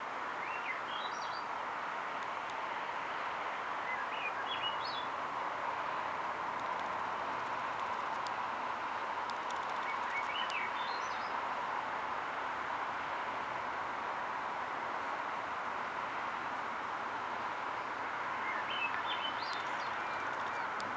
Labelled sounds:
Swainson's Thrush (Catharus ustulatus)
- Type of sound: song
- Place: La Malbaie, Charlevoix-Est, Québec, Canada
- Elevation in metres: 100
- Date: 2017-06-17 17:30